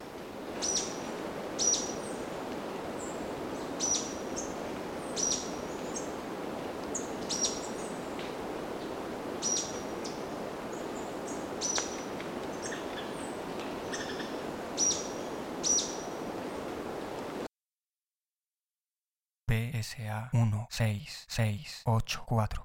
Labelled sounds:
Rufous-breasted Flycatcher (Leptopogon rufipectus)
- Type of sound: song
- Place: Huila, San Agustín, Reserva Los Yalcones, Cerca a la casa de la Reserva, Colombia
- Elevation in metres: 2500
- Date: 2004-08-18